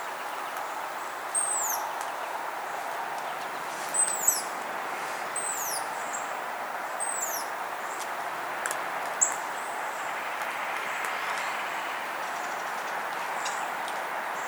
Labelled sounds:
Buff-bellied Hummingbird (Amazilia yucatanensis)